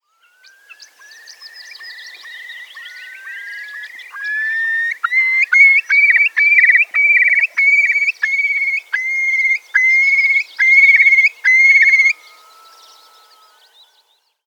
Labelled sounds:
Eurasian Curlew (Numenius arquata)
- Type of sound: song
- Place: Herøy, Nordland, Norway
- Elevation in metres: 0
- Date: 2015-05-20 08:30